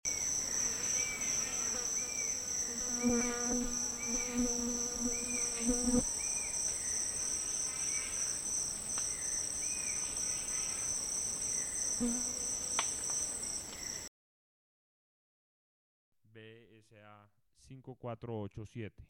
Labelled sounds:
Bronzy Jacamar (Galbula leucogastra)
- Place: PNN Chiribiquete, cunaré- Amú, Colombia
- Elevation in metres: 350
- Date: 2001-01-02